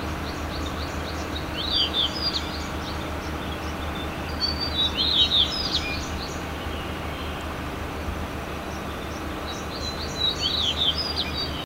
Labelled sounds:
Blue Rock Thrush (Monticola solitarius)
- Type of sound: song